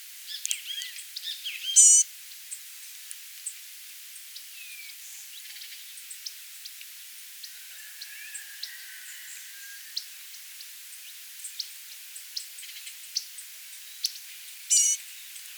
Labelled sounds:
Blue-grey Gnatcatcher (Polioptila caerulea)
- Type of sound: call
- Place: Tres de Mayo, Emiliano Zapata, Morelos, Mexico
- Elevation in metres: 1500
- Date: 2020-11-07 07:00